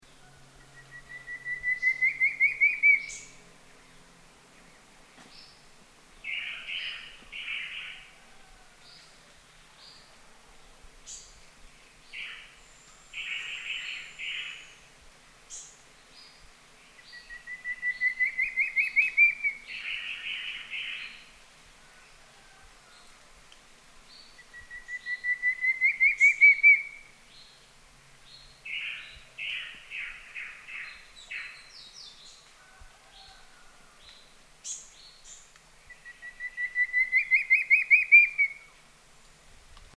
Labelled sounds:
Speckle-breasted Antpitta (Cryptopezus nattereri)
- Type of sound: song
- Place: Fazenda Maravilha, São Paulo-SP, Brazil
- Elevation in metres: 800
- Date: 2021-05-05 08:00